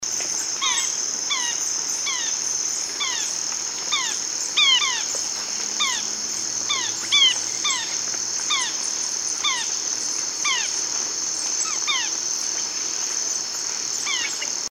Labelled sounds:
Dusky-chested Flycatcher (Myiozetetes luteiventris)
- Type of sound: call
- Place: Parque Nacional da Amazônia, Brazil
- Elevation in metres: 90
- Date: 2000-09-05 16:04
- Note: Rodovia Transamazônica - terra firme forest - in fruiting tree